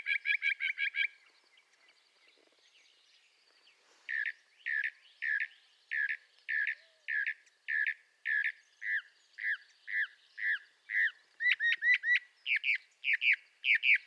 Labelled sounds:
Northern Mockingbird (Mimus polyglottos)